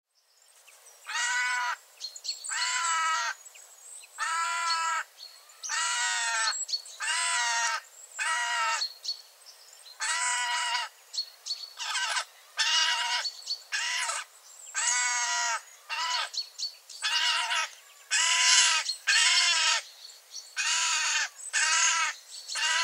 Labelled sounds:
Eurasian Jay (Garrulus glandarius)
- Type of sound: call
- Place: Lümanda vald, Saaremaa, Estonia
- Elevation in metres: 0
- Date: 2017-09-29 08:03